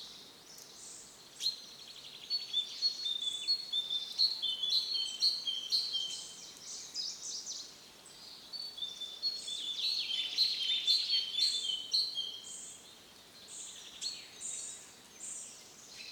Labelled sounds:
Great Tit (Parus major)
- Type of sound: song